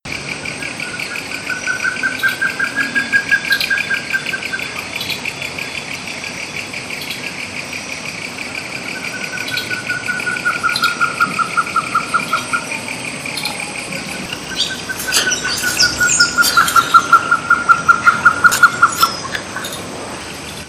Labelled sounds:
Guianan Trogon (Trogon violaceus)
- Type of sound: song
- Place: Manaus, Amazonas, Brazil
- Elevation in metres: 110
- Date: 2019-07-30 10:32